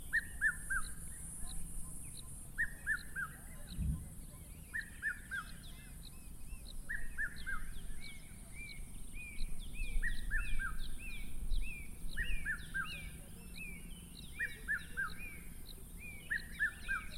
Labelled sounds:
Red-chested Cuckoo (Cuculus solitarius)
- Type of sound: song
- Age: adult
- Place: Wild Fig Farm, Wild Fig Country Estate, South Africa
- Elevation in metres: 900
- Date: 2018-12-25 09:30